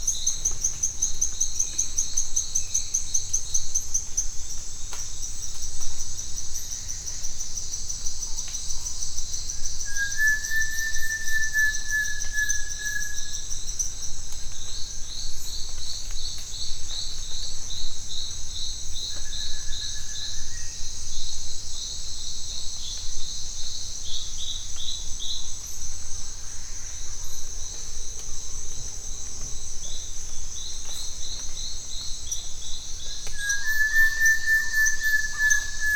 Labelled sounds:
Streak-chested Antpitta (Hylopezus perspicillatus)
- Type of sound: song